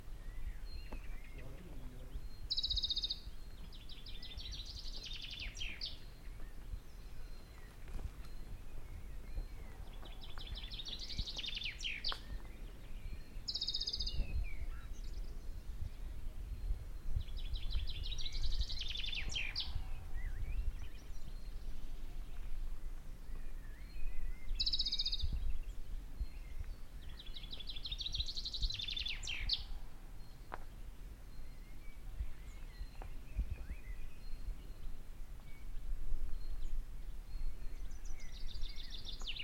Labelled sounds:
Eastern Bonelli's Warbler (Phylloscopus orientalis)
- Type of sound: song
- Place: Menemen, Izmir, Turkey
- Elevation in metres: 550
- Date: 2013-04-19 19:30